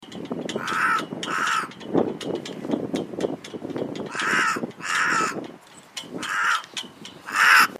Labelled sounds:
Cape Crow (Corvus capensis)
- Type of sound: call
- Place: Cape Cross National Park, Skeleton Coast, Namibia
- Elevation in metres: 10
- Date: 2016-06-25 16:30
- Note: A bird perched on the rod of a flag,then flown away.Noises caused by the wind and the flag's rod